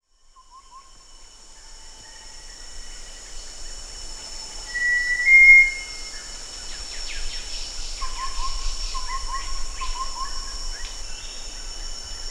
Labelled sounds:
Bornean Wren-Babbler (Ptilocichla leucogrammica)
- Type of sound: song
- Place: Danum Valley, Sabah, Borneo, Malaysia
- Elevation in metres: 300